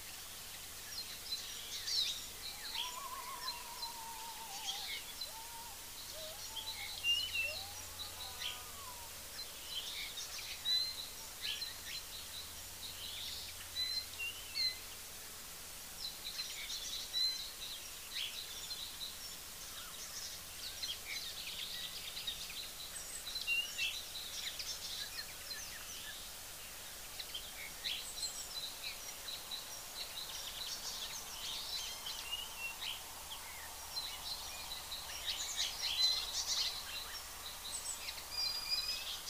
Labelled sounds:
Common Linnet (Linaria cannabina)